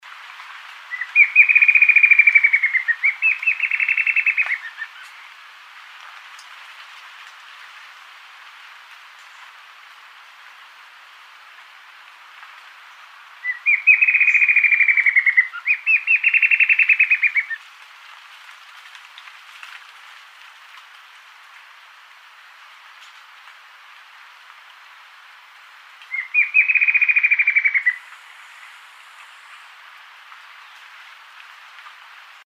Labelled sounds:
Ash-throated Antwren (Herpsilochmus parkeri)
- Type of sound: song
- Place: Quebrada Mishquiyacu, Moyobamba, Peru
- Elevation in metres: 1600
- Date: 2010-12-24
- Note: duetting pair